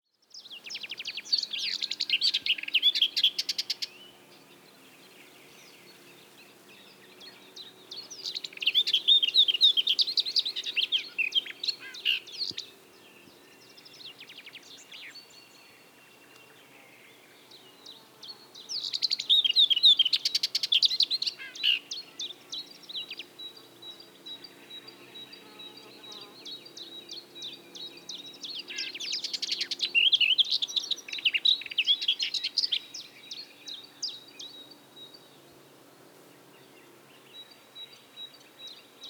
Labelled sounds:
Hume's Whitethroat (Curruca althaea)
- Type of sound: song
- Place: Darkesh, Maneh Va Samalqan, North Khorasan Province, Iran
- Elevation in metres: 1200
- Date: 2022-04-30 09:30
- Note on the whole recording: Same bird as XC743593. High-pass filtered. sd702 + me66